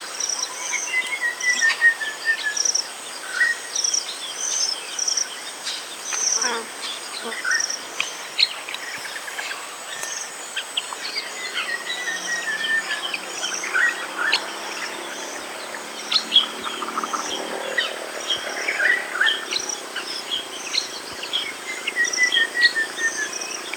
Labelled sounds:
Kemp's Longbill (Macrosphenus kempi)
- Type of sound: song
- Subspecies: kempi
- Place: Ahlon-Sassanou area, Plateaux, Togo
- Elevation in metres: 440
- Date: 2014-03-22 08:50
- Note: Original ID from recording by Bob Dossett. This population apparently consistently sings this descending song, responding well to playback (fide Mich Coker). The first interval of 15 seconds was shortened to 8 seconds; the second interval is natural. Filtered for noise and high and low frequencies with Audacity